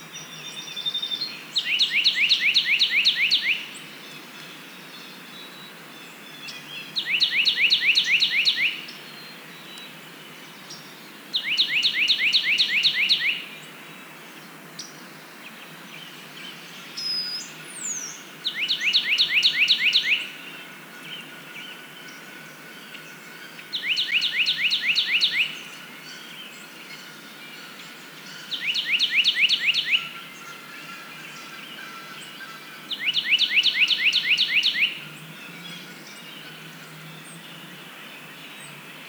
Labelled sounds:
Carolina Wren (Thryothorus ludovicianus)
- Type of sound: song